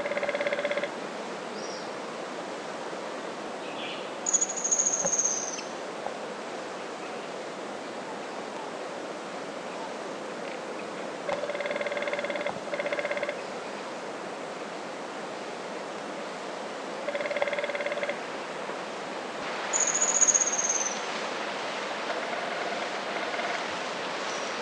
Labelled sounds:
Spotted Piculet (Picumnus pygmaeus)